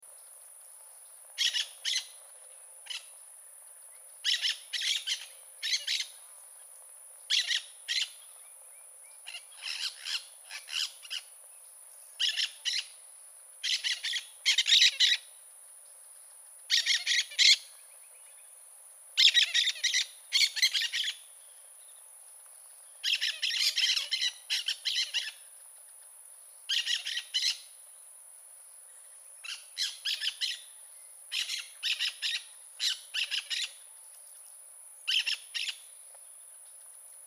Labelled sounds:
Orange-fronted Parakeet (Eupsittula canicularis)
- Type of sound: call, song
- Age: adult
- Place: Rancho Tierra Colorada, Mexico
- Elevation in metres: 800
- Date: 2021-09-21 09:30